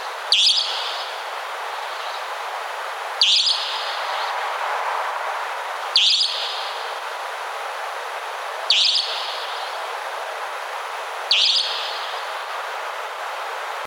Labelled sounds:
Savanna Nightjar (Caprimulgus affinis)